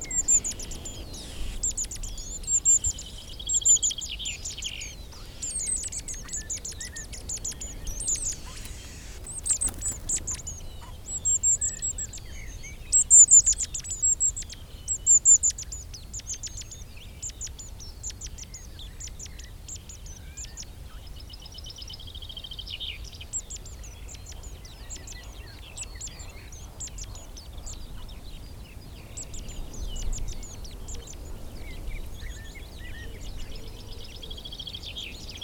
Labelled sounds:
Long-tailed Tit (Aegithalos caudatus)